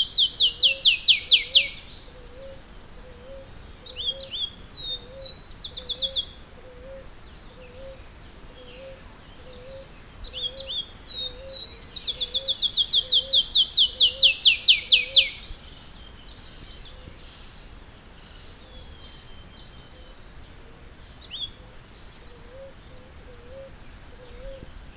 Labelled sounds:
Buff-rumped Warbler (Myiothlypis fulvicauda)
- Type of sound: song